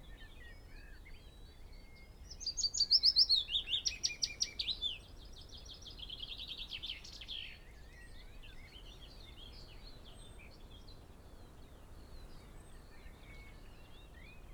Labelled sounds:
Willow Warbler (Phylloscopus trochilus)
- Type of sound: song